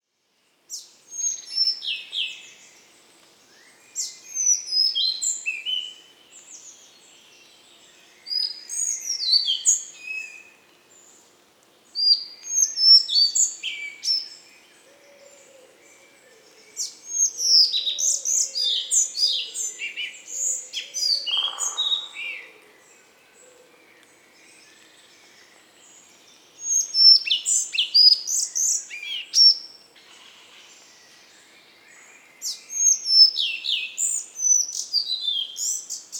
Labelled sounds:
Collared Flycatcher (Ficedula albicollis)
- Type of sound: song
- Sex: male
- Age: adult
- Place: Tychy, Mikołów County, śląskie, Poland
- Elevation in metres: 300
- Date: 2022-05-14 08:30